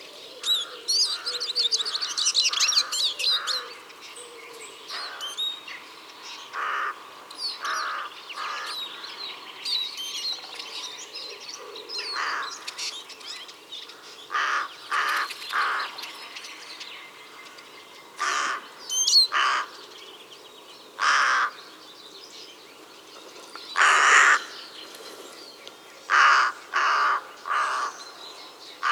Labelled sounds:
Rook (Corvus frugilegus)
- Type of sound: flight call
- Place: Sobibór, włodawski, lubelskie, Poland
- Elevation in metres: 170
- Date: 2019-03-17 09:00